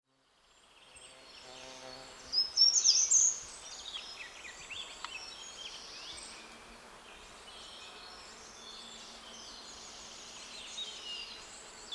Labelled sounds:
Short-toed Treecreeper (Certhia brachydactyla)
- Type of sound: call, song
- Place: Naturpark Stromberg-Heuchelberg, Baden-Württemberg, Germany
- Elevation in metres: 320
- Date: 2015-06-14
- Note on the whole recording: Deciduous forest, morning